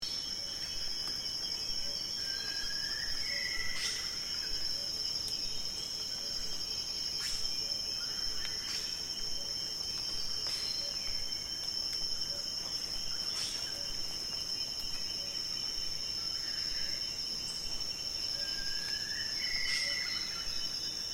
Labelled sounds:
Eastern Bearded Greenbul (Criniger chloronotus)
- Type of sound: song
- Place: Mbam et Djerem National Park, WCS research station for Chimpanzee studies, main camp, Cameroon
- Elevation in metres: 750
- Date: 2019-03-04 10:00
- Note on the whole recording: Same male as XC498548, but four minutes later